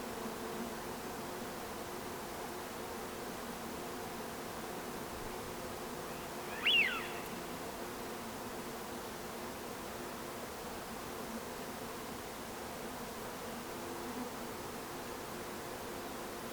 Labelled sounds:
Eurasian Wigeon (Mareca penelope)
- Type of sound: song